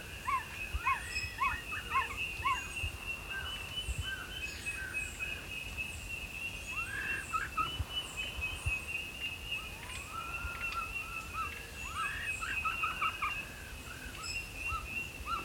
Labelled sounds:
Masked Trogon (Trogon personatus)
- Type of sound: females